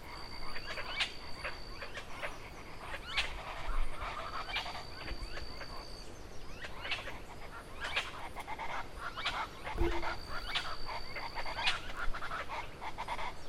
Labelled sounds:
Colombian Chachalaca (Ortalis columbiana)